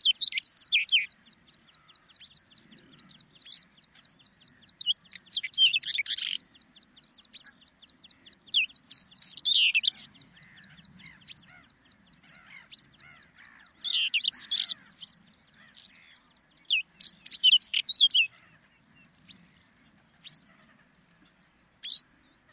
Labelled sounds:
Whinchat (Saxicola rubetra)